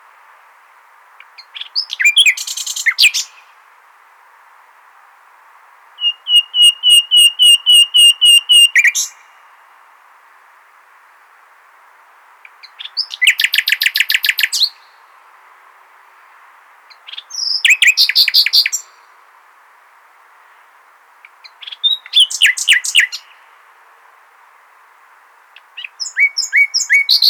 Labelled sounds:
Common Nightingale (Luscinia megarhynchos)
- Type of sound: song